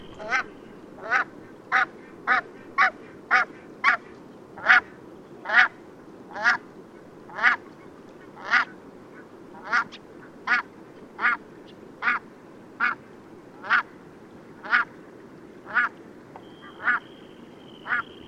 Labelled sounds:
Barnacle Goose (Branta leucopsis)
- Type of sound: call, flight call
- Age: adult
- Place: Zackenberg Research Station, Greenland, Denmark
- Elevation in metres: 30
- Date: 2018-07-01 12:00